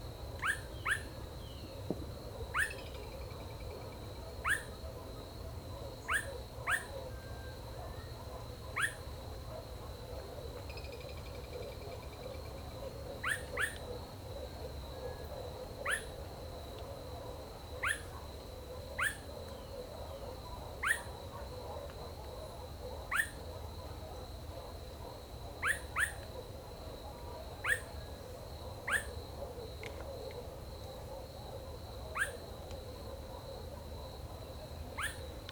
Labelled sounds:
Blackish Tapaculo (Scytalopus latrans)
- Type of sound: song